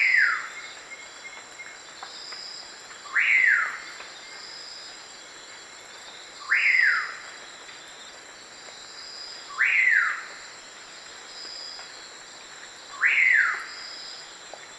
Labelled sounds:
Pauraque (Nyctidromus albicollis)
- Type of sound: song